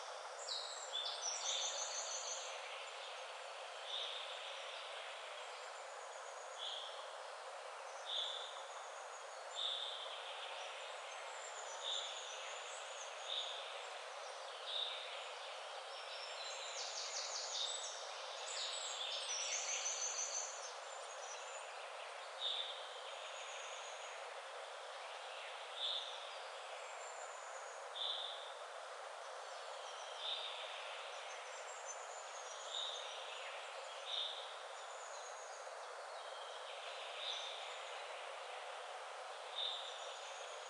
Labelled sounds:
Common Chaffinch (Fringilla coelebs)